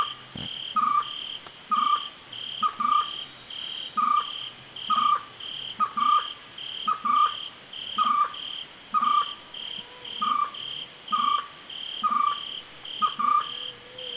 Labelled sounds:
Chestnut-headed Crake (Rufirallus castaneiceps)
- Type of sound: song